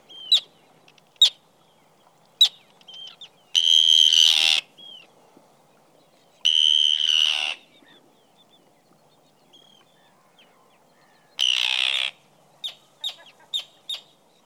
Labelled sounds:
Arctic Tern (Sterna paradisaea)
- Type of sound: alarm call, begging call, call
- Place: Blågrundsudden, Umeå, Västerbottens län, Sweden
- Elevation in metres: 0
- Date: 2017-07-27 06:30